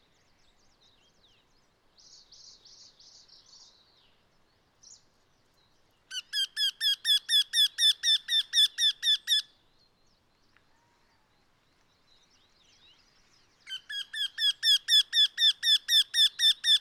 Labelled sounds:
Eurasian Wryneck (Jynx torquilla)
- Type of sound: song